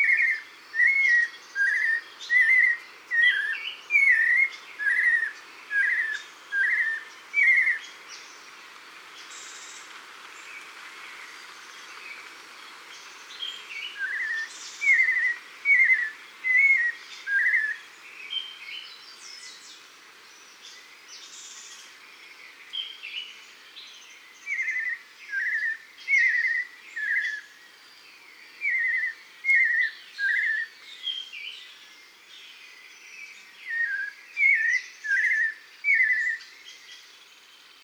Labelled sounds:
White-necked Thrush (Turdus albicollis)
- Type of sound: song